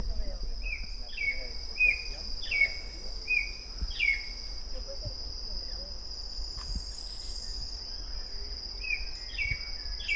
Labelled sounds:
Red-crowned Ant Tanager (Habia rubica)
- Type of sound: song
- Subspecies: rubica
- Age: adult
- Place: Parque Nacional Iguazu: Sendero Macuco, Argentina
- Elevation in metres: 190
- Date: 2022-12-06 07:32
- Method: in the hand
- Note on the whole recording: Individual singing for 15 minutes in the trees in different positions (from 2 to 10 meters high). Individuo cantando durante 15 minutos en los arboles en distintas posiciones (desde 2 a 10 metros de altura)